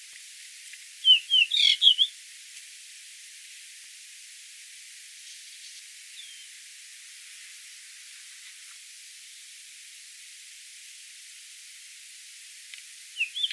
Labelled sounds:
Northern Wheatear (Oenanthe oenanthe)
- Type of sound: song
- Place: Pyrénées National Park (near Laruns), Pyrénées-Atlantiques, Aquitaine, France
- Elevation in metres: 1800
- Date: 2014-05-16 14:30